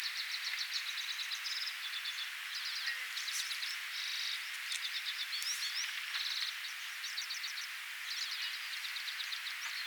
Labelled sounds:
Lesser Redpoll (Acanthis cabaret)
- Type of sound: song
- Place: Neustift im Stubaital, Innsbruck-Land District, Tyrol, Austria
- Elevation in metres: 2200
- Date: 2013-07-15 08:00
- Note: habitat at/above the alpine tree line. Other bird species present in this area: Anthus spinoletta, Oenanthe oenanthe, Turdus torquatus